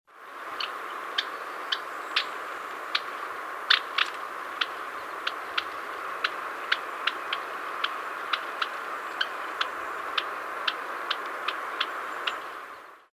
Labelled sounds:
Azara's Spinetail (Synallaxis azarae)
- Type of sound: call
- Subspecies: media
- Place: Pichincha: Calacalí-Nanegalito road, Ecuador
- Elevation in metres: 2900